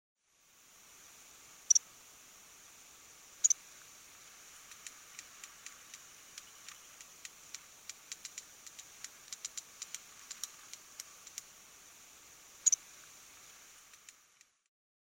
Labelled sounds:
Mottled Piculet (Picumnus nebulosus)
- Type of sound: call
- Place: Serrania de Los Caracoles (Campo Chico), Maldonado, Argentina
- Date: 2003-08-18